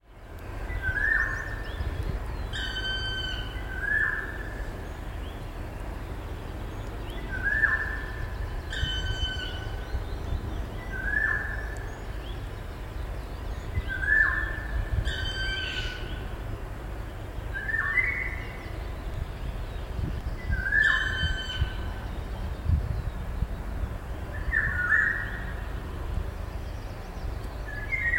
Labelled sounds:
Eurasian Golden Oriole (Oriolus oriolus)
- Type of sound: song
- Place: Berlin, Berlin, Germany
- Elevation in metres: 70
- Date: 2015-02-06 00:00